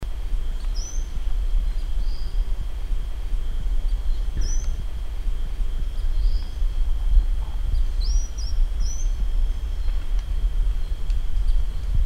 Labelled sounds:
Buff-throated Purpletuft (Iodopleura pipra)
- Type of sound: call, song
- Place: Marliéria, Marliéria, Minas Gerais, Brazil
- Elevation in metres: 550
- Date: 2015-07-31 13:00